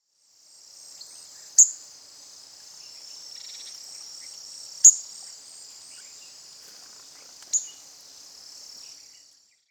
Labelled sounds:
Grey-sided Bush Warbler (Cettia brunnifrons)
- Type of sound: call
- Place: Bardia National Park, Bheri, Mid-Western Region, Nepal
- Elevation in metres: 180
- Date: 2013-12-09 10:30